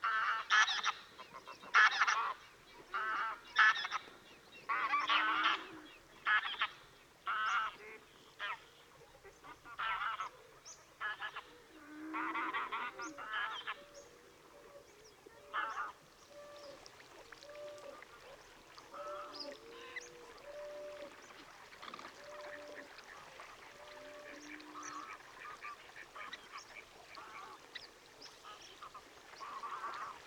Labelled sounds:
Greylag Goose (Anser anser)
- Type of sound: flight call